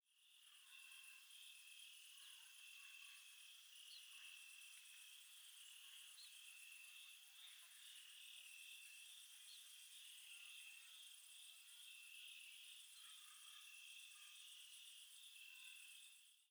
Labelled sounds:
Ortolan Bunting (Emberiza hortulana)
- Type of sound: nocturnal flight call
- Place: Sakhalvasho, Adjara, Georgia
- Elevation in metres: 340
- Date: 2021-09-08 21:15